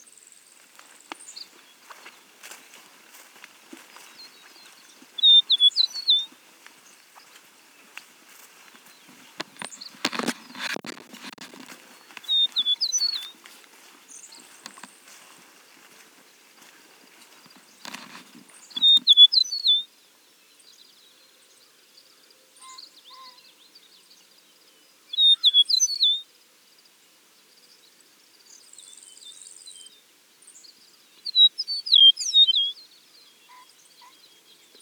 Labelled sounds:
Eastern Meadowlark (Sturnella magna)
- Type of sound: song